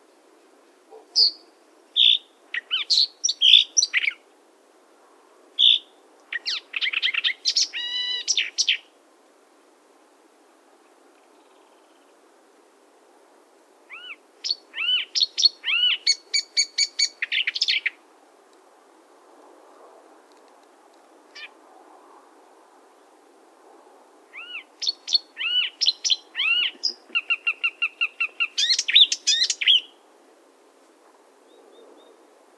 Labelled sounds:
Marsh Warbler (Acrocephalus palustris)
- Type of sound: song